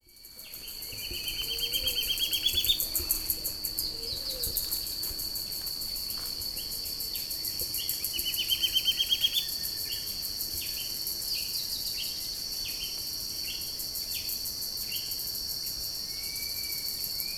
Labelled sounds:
Rufous Gnateater (Conopophaga lineata)
- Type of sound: song
- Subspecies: vulgaris
- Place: Pque Urugua-í, Paraje María Soledad, Misiones, Argentina
- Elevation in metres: 360
- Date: 2014-10-22 06:00
- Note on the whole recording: Canto habitual. En sotobosque, borde de selva, sendero Timbó, dest. 101, PP Uruguaí